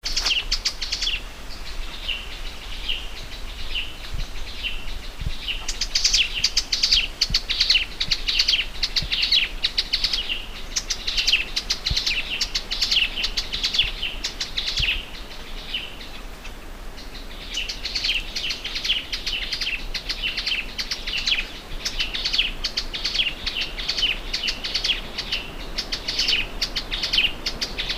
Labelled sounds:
Red-tailed Vanga (Calicalicus madagascariensis)
- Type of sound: call
- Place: Eulophiella, Madagascar
- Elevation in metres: 950
- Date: 2022-09-17 08:45